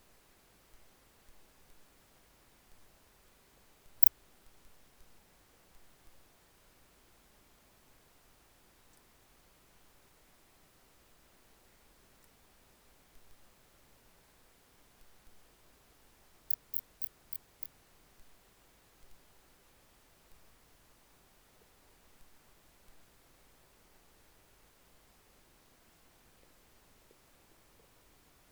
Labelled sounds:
Poecilimon martinae
- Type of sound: calling song